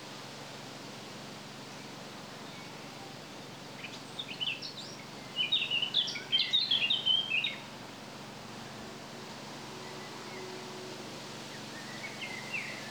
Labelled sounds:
Eurasian Blackcap (Sylvia atricapilla)
- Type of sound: song